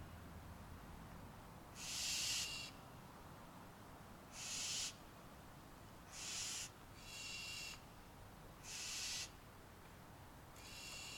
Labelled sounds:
Western Barn Owl (Tyto alba)